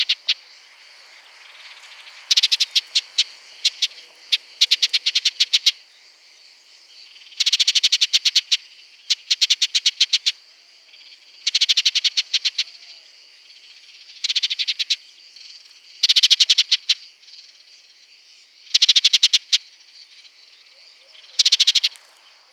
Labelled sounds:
Melodious Warbler (Hippolais polyglotta)
- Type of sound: alarm call, rattle call
- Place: Guzargues, Hérault, Occitanie, France
- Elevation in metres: 160
- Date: 2017-06-27 20:00